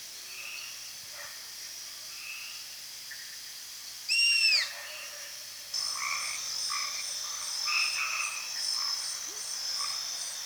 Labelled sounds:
Striped Owl (Asio clamator)
- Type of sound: song